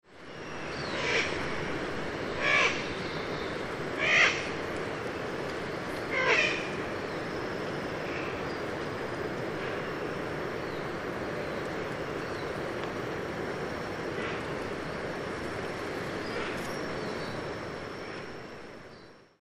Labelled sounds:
Masked Shining Parrot (Prosopeia personata)
- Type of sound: call
- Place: FEA Tower Trail, Colo y Suva, Viti Levu, Fiji
- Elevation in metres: 280
- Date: 2012-06-23 12:38
- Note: a couple of birds flying by. Recording equipment: Telinga pro 7 stereo dat mic, sound devices 702